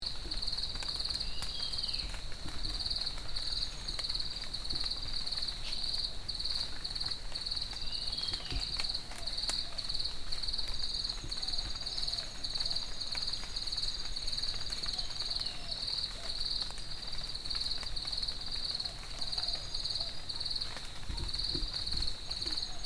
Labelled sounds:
Puff-throated Babbler (Pellorneum ruficeps)
- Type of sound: song
- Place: Small forest fragment near to the camp of Laos university, tropical forestry excursion 2018 Vientiane Prefecture, Laos
- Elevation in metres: 220
- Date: 2018-11-05 07:30
- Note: Probably same pair that in other recordings in this specific point. Recording distance was 20 meters